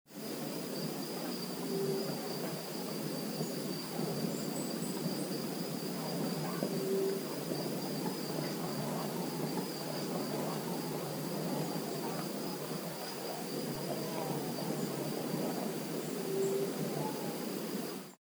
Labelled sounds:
White-throated Quail-Dove (Zentrygon frenata)
- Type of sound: song
- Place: RNA Arrierito Antioqueño, Anorí, Antioquia, Colombia
- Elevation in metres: 1600
- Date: 2017-01-22 08:23